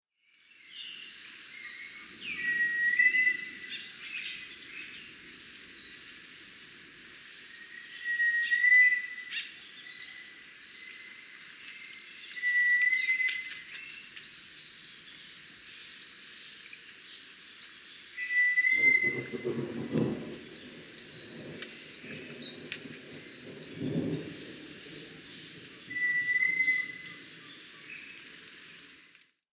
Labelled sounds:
Little Tinamou (Crypturellus soui)
- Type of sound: song
- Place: Esquinas lodge, Piedras Blancas NP, Puntarenas, Costa Rica
- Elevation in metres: 100
- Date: 2010-03-20 15:20
- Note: (Background: Clay-coloured Thrush)